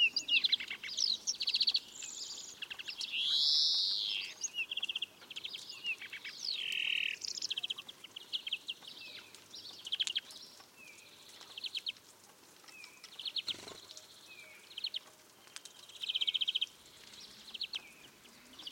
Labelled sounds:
European Greenfinch (Chloris chloris)
- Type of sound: song